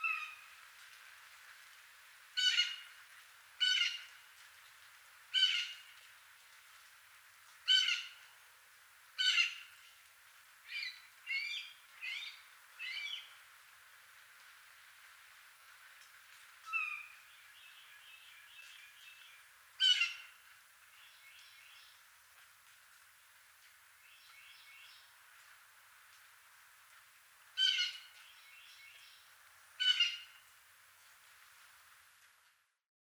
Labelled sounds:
Blue Jay (Cyanocitta cristata)
- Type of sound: call